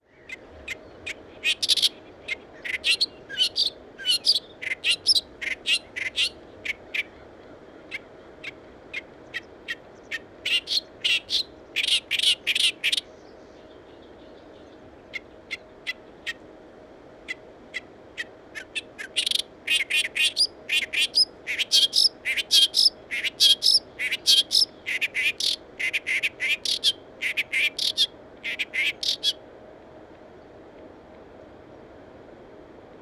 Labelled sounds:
Clamorous Reed Warbler (Acrocephalus stentoreus)
- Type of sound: song
- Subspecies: levantinus
- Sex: male
- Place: Hof HaCarmel, Haifa District, Israel
- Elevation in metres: 0
- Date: 2016-03-10 07:00